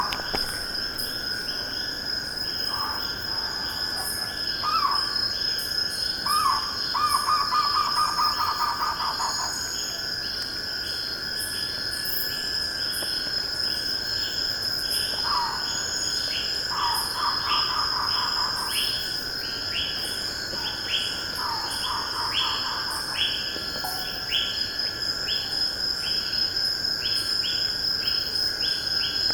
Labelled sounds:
Philippine Frogmouth (Batrachostomus septimus)
- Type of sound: call
- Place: Sibaliw Research Station Panay, Philippines
- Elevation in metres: 700
- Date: 2018-04-21 19:00